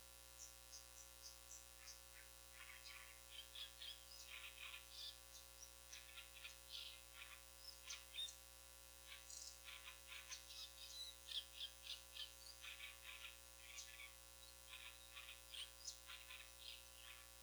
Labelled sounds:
Great Reed Warbler (Acrocephalus arundinaceus)
- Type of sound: song
- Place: Monavale Vlei (near Harare), Harare, Harare Province, Zimbabwe
- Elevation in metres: 1500
- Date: 1978-01-08 09:00